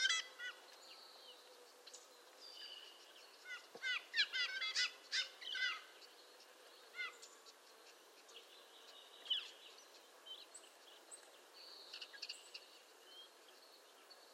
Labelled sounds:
Steller's Jay (Cyanocitta stelleri)
- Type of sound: call